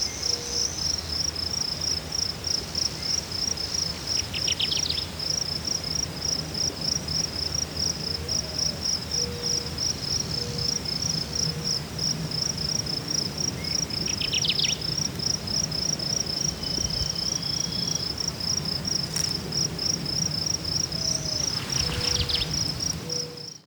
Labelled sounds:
Kirtland's Warbler (Setophaga kirtlandii)
- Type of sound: song